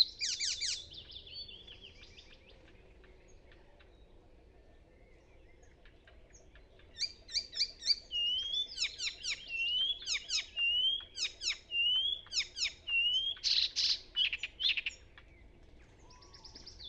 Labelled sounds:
Icterine Warbler (Hippolais icterina)